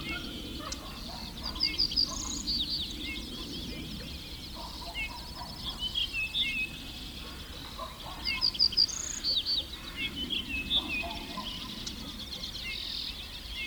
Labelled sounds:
Redwing (Turdus iliacus)
- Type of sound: song